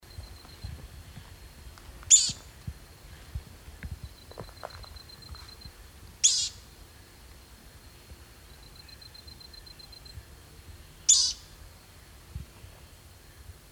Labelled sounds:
Santa Marta Tapaculo (Scytalopus sanctaemartae)
- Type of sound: call
- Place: Magdalena: San Lorenzo ridge, Sierra Nevada de Santa Marta, Colombia
- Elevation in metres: 1800
- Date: 2007-02-05 07:55
- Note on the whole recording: Humid forest. Krabbe (2008) cut 15. Tape reference: B 226-235